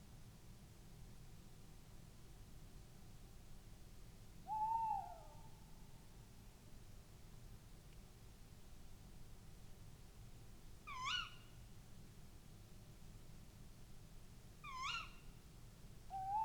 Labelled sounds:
Tawny Owl (Strix aluco)
- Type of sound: call, song
- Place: Ryedale District (near Helperthorpe), North Yorkshire, England, United Kingdom
- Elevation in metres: 70
- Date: 2020-04-29 01:24